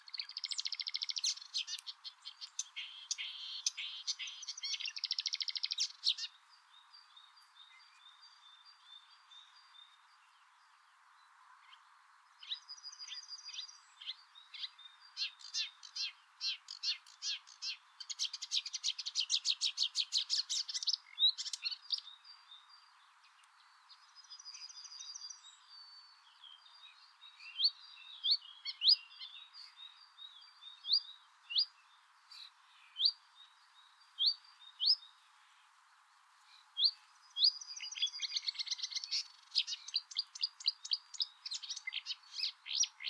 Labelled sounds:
Marsh Warbler (Acrocephalus palustris)
- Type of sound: song
- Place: Dahme-Spreewald (near Heidesee), Brandenburg, Germany
- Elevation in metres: 40
- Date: 2020-05-23 08:55